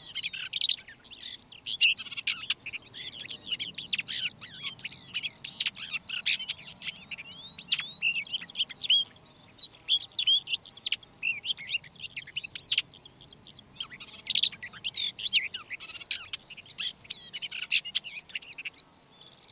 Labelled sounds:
Red-backed Shrike (Lanius collurio)